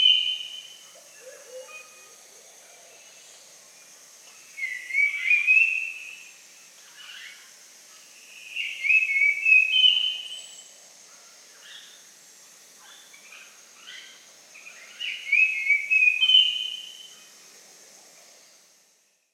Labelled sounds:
Sulawesi Babbler (Pellorneum celebense)
- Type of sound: song